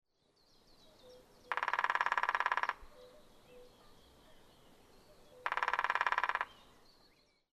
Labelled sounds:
Lesser Spotted Woodpecker (Dryobates minor)
- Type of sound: drumming
- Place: Dojlidy Ponds, Białystok, Podlaskie Voivodeship, Poland
- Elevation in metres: 140
- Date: 2016-05-02 11:00
- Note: habitat: forest near fish ponds